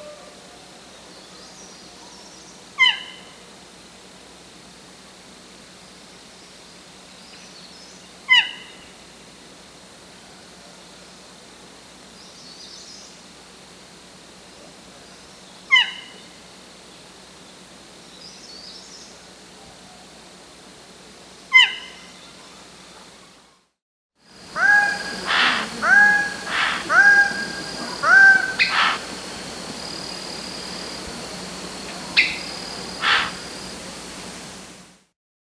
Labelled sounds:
Lawes's Parotia (Parotia lawesii)